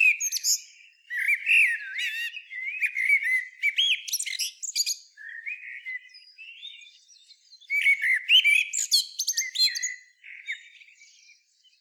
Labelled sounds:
Common Blackbird (Turdus merula)
- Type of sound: song